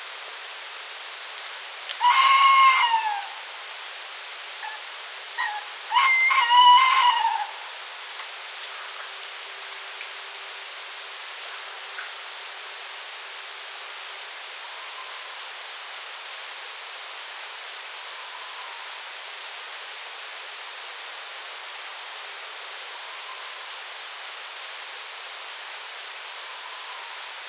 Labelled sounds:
Tawny Owl (Strix aluco)
- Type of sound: song
- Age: adult
- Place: Frohnau, Berlin, north-eastern part, Germany
- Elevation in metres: 50
- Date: 2023-09-29 03:00
- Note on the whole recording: rather hoarse sounding song phrases of an adult bird, hence it could possibly be an autumn song of a female, but as well be of a male, a second bird singing in the background (barely audible), no cutting of the recording